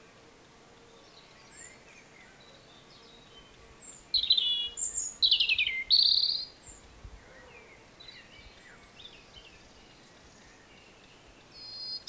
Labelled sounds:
European Robin (Erithacus rubecula)
- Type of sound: song